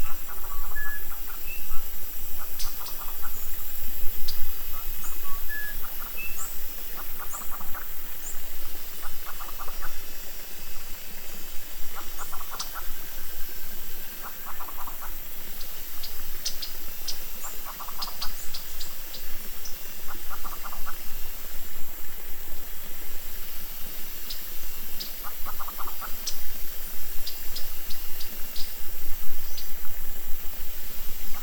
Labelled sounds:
Dusky-faced Tanager (Mitrospingus cassinii)
- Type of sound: song